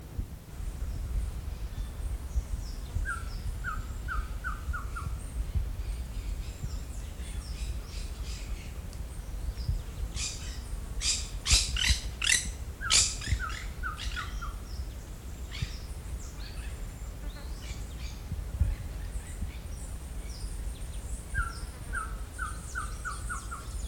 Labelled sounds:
Blackish-grey Antshrike (Thamnophilus nigrocinereus)
- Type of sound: song
- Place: Junglaven area, Amazonas, Venezuela
- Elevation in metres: 100
- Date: 1993-11-15
- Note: ID certainty 100%. (Archiv. tape 32 side A track 17 seq. A)